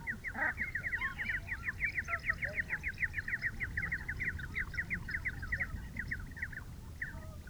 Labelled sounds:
Common Shelduck (Tadorna tadorna)
- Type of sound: flight call
- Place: Oldzeyte, O'lziit, Ovorkhangai, Mongolia
- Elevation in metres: 1700
- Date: 2023-05-28 22:57